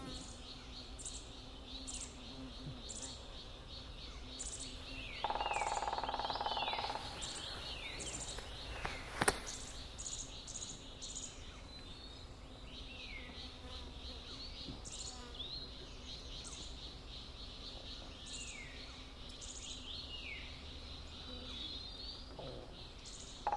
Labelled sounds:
Grey-headed Woodpecker (Picus canus)